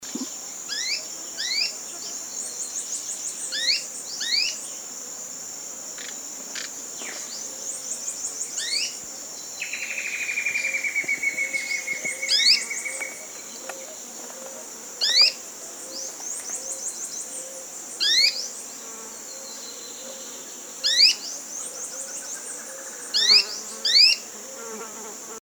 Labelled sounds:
Stripe-necked Tody-Tyrant (Hemitriccus striaticollis)
- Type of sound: call
- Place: Altos, Piaui, Brazil
- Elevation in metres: 220
- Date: 1998-03-06 08:14